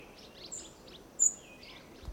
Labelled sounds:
Buff-throated Saltator (Saltator maximus)
- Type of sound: call
- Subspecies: maximus
- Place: Pichincha: Mindo 1275 m, Ecuador
- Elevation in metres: 1300
- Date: 2023-10-07 09:00